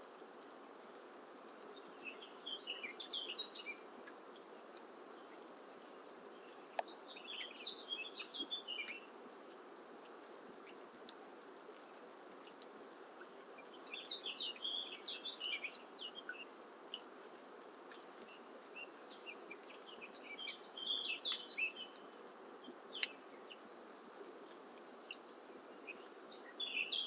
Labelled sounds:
Eurasian Blackcap (Sylvia atricapilla)
- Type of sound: song